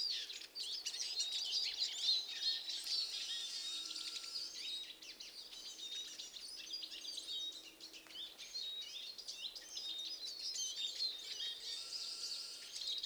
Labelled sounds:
Eurasian Siskin (Spinus spinus)